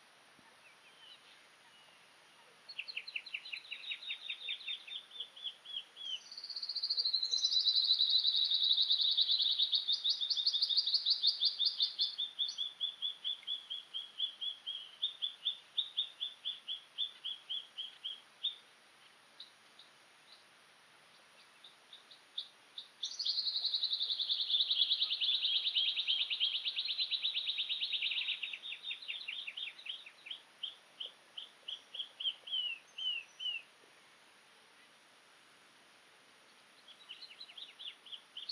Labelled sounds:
Western Rock Nuthatch (Sitta neumayer)